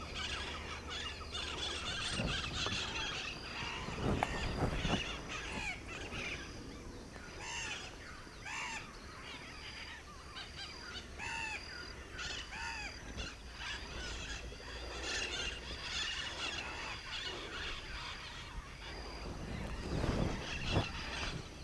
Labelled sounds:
Blue-headed Macaw (Primolius couloni)
- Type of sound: song
- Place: Feijó, Acre - Gleba Afluente, Brazil
- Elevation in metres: 220
- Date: 2017-08-17 06:10